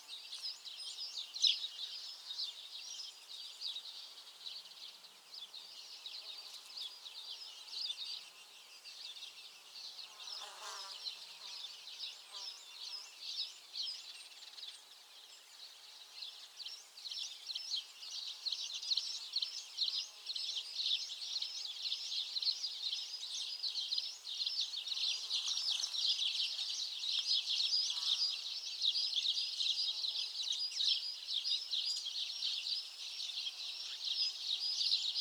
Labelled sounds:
Spanish Sparrow (Passer hispaniolensis)